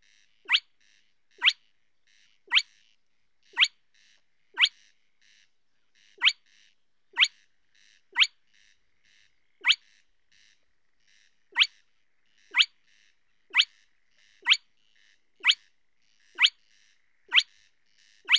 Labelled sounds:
Spotted Crake (Porzana porzana)
- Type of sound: song